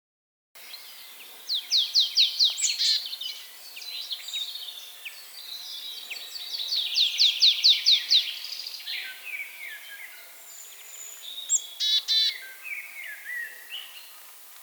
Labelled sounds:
Marsh Tit (Poecile palustris)
- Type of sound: song
- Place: Kiesgrube Thaining, near Thaining/Issing, Landsberg am Lech, Oberbayern, Bayern, Germany
- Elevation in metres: 700
- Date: 2022-04-16 06:49
- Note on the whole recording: sings at the east- and forest side of the gravel pit while Dawnchorus is still going on. Different rythm (01:44)! A second Poecile palustris answers clearly from 02:23